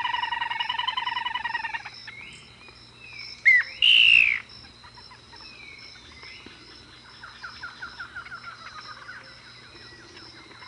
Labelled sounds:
Black-banded Crake (Laterallus fasciatus)
- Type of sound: Song